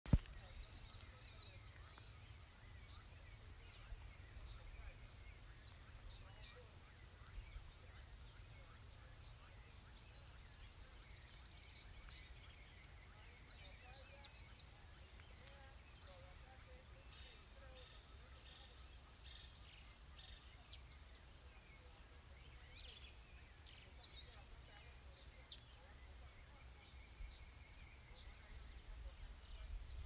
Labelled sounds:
Blue-black Grassquit (Volatinia jacarina)
- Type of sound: call, song
- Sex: male
- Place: Ammo Dump Ponds, Panama
- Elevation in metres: 20
- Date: 2021-04-19 05:00
- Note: Song at 0:01 and 0:05. Calls at 0:14, 0:20, 0:25, 0:28